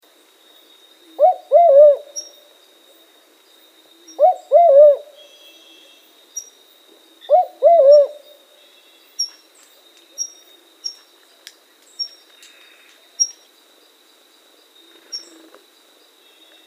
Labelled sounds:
Plumbeous Pigeon (Patagioenas plumbea)
- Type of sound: song
- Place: Abra Maruncunca, Puno, Peru
- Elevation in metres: 2050
- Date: 2009-11-09 06:20